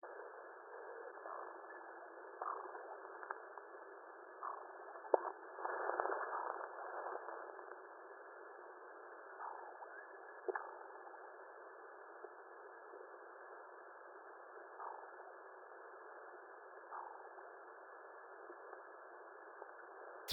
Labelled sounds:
Black-bellied Sandgrouse (Pterocles orientalis)
- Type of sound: flight call
- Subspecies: arenarius
- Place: Aral District, Kyzylorda Province, Kazakhstan
- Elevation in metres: 100
- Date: 2014-04-29 05:00